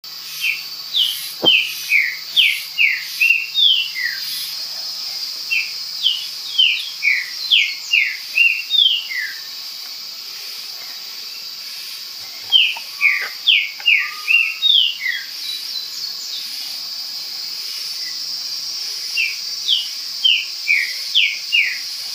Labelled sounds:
Green-winged Saltator (Saltator similis)
- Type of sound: song
- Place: Santa Rita do Novo Destino, Goiás, Chácara Jayrson, Brazil
- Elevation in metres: 500
- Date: 2018-11-17 6:05